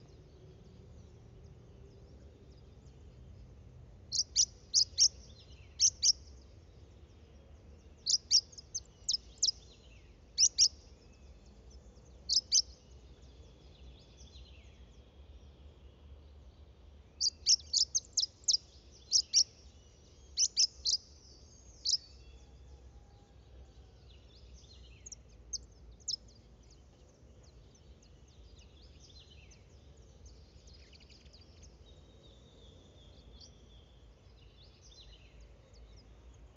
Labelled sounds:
Cobalt-rumped Parrotlet (Forpus xanthopterygius)
- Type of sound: call
- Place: Campus UFSC, Santa Catarina Island (near Florianópolis), Florianópolis, Santa Catarina, Brazil
- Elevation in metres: 10
- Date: 2021-10-02 08:34